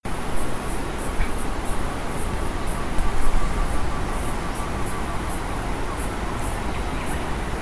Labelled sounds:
Short-tailed Antthrush (Chamaeza campanisona)
- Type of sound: song
- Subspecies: columbiana
- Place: Vereda Algodones, Mambita, Cundinamarca, Colombia
- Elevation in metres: 950
- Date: 2017-05-13 10:59
- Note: In a deep creek close to second-growth forest in abandon farms. Recording amplified